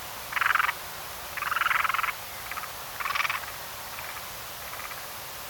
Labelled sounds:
Great Egret (Ardea alba)
- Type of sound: alarm call, call
- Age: adult
- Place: Bratina, Općina Pisarovina, Zagreb County, Croatia
- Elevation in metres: 120
- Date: 2024-01-27 10:00